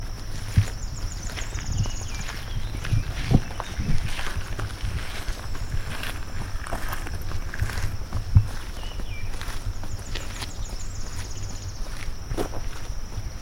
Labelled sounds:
Tropical Parula (Setophaga pitiayumi)
- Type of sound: song
- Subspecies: alarum
- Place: Reserva Forestal El Zarza, Provincia de Zamora Chinchipe, Ecuador
- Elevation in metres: 1600
- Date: 2020-01-29 09:01